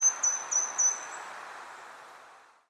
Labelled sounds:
Short-toed Treecreeper (Certhia brachydactyla)
- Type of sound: call
- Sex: male
- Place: Centro Urbano de Santo Tirso, Porto, Portugal
- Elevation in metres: 70
- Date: 2022-06-21 13:23